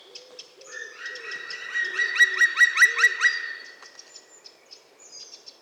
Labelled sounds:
Black Woodpecker (Dryocopus martius)
- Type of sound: song
- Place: Grande-Rivière Château, Jura, Bourgogne-Franche-Comté, France
- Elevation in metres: 1100
- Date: 2021-04-05 07:00